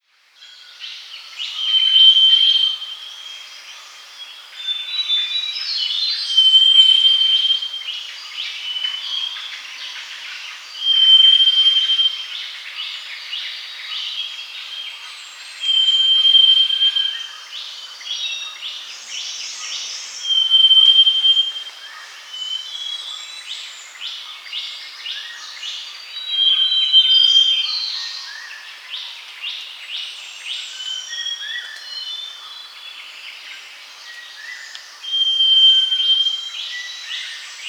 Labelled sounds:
Green Cochoa (Cochoa viridis)
- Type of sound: song
- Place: KM34.5 Ridge Fork, Doi Inthanon National Park, Thailand
- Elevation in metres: 1600
- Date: 2021-03-27 06:47